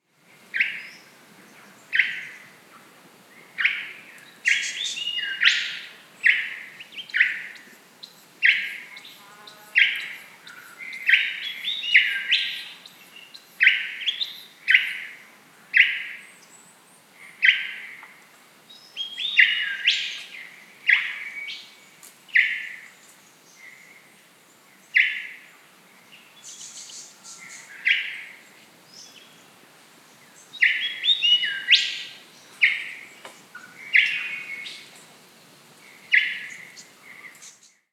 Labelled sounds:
Common Cicadabird (Edolisoma tenuirostre)
- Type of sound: call
- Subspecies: tenuirostre
- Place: Barrington Tops, New South Wales, Australia
- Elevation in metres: 1400
- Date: 2014-11-03 07:30